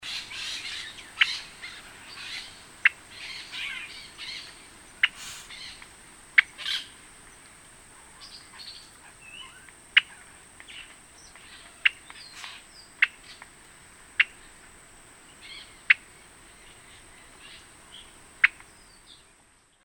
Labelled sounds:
Rusty-fronted Tody-Flycatcher (Poecilotriccus latirostris)
- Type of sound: call
- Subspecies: ochropterus
- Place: Aquidauana, MS. Fazenda Aguapé, Brazil
- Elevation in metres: 128
- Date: 2004-07-16 11:00
- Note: Gallery forest